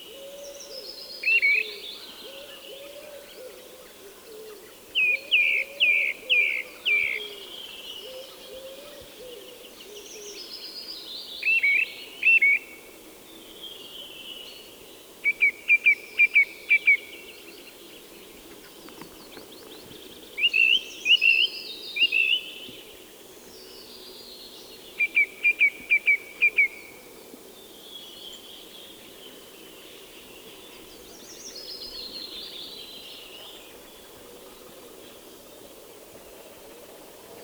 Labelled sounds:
Song Thrush (Turdus philomelos)
- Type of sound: song